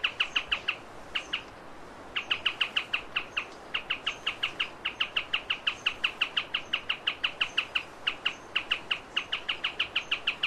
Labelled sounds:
White-crowned Tapaculo (Scytalopus atratus)
- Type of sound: song